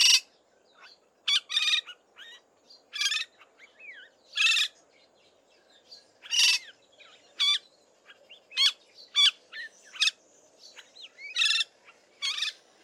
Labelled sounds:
Fork-tailed Drongo (Dicrurus adsimilis)
- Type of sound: song